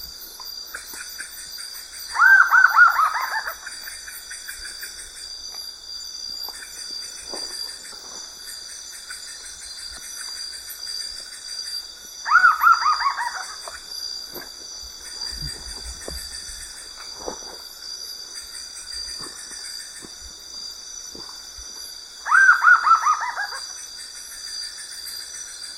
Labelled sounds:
Moluccan Owlet-nightjar (Aegotheles crinifrons)